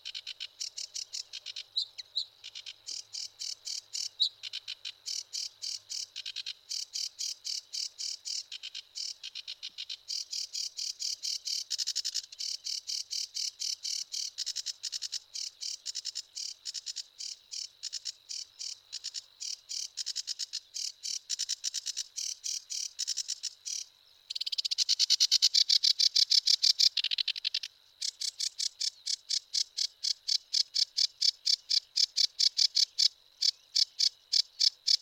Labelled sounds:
Sedge Warbler (Acrocephalus schoenobaenus)
- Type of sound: song